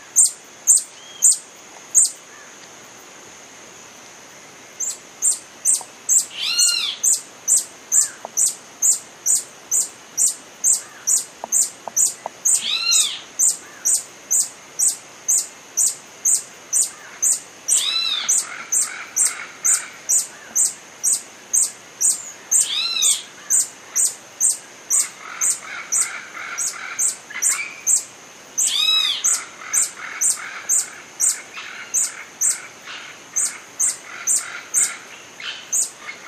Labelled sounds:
Planalto Hermit (Phaethornis pretrei)
- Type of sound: song
- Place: Santa Rita do Novo Destino, Goiás, Chácara Jayrson, Brazil
- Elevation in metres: 500
- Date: 2022-06-15 17:01